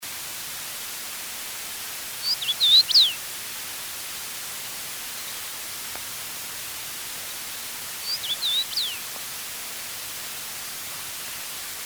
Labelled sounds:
Common Rosefinch (Carpodacus erythrinus)
- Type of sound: song
- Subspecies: erythrinus
- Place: Hallands Väderö, Sweden
- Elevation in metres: 10
- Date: 2016-05-19 19:30